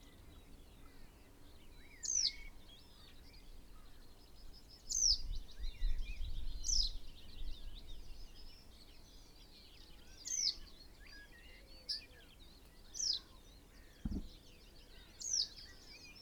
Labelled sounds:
Western Yellow Wagtail (Motacilla flava)